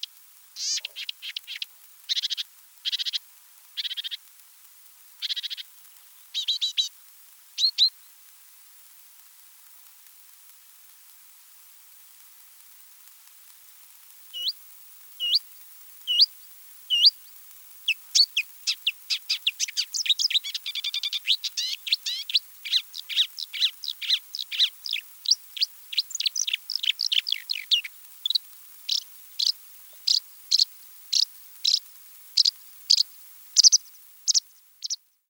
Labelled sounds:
Marsh Warbler (Acrocephalus palustris)
- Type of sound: song